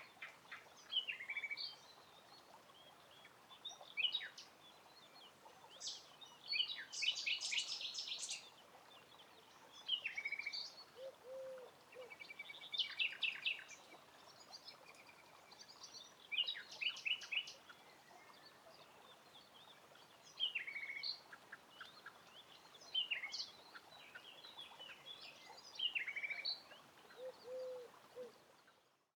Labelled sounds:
Common Nightingale (Luscinia megarhynchos)
- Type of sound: song